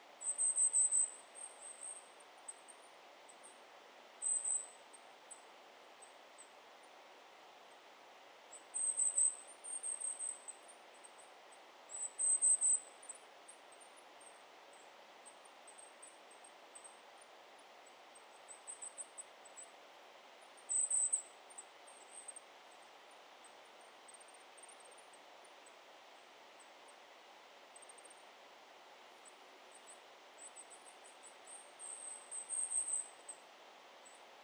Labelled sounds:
Goldcrest (Regulus regulus)
- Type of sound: call
- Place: Stöcke, Umeå, Västerbottens län, Sweden
- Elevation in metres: 40
- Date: 2017-11-13 15:30